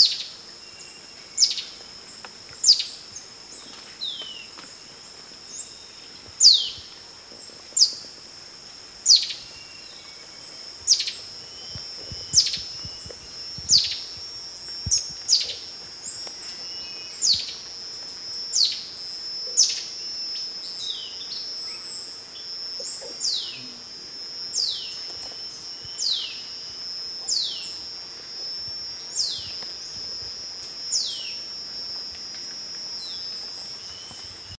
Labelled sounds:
Fulvous Shrike-Tanager (Lanio fulvus)